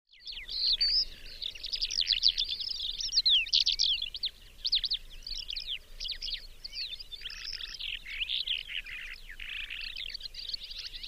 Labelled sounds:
Calandra Lark (Melanocorypha calandra)
- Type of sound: song
- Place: Taukum desert, Kazakhstan
- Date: 2023-05-26 05:00